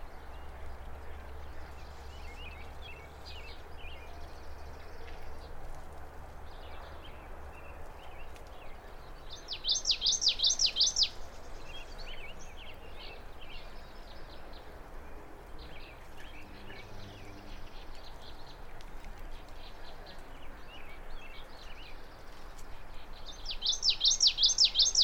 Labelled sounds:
Common Yellowthroat (Geothlypis trichas)
- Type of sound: song